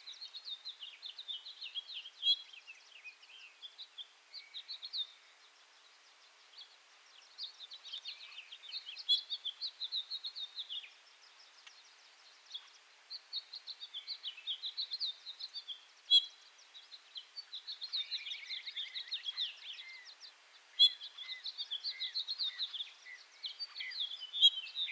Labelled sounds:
Hooded Oriole (Icterus cucullatus)
- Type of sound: call